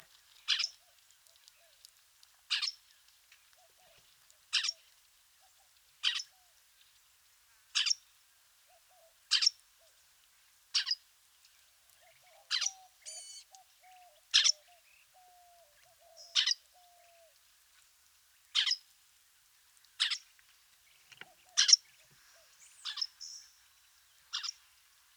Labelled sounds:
White-throated Towhee (Melozone albicollis)
- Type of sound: call
- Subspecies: albicollis
- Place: Guadalupe Hidalgo, San Lorenzo Cacaotepec, Oaxaca, Mexico
- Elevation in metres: 1600
- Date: 2022-01-08 09:00